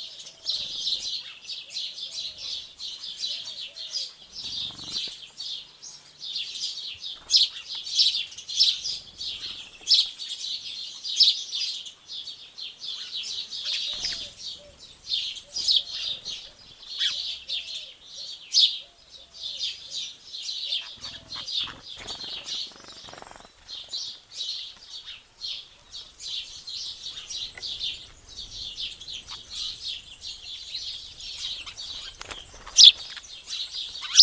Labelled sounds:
House Sparrow (Passer domesticus)